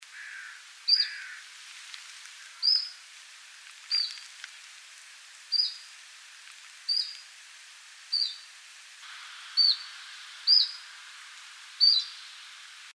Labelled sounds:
Common Chiffchaff (Phylloscopus collybita)
- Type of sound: call
- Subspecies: tristis
- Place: Ein Gedi, Be'er Sheva, South District, Israel
- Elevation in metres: -210
- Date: 2023-01-12 08:30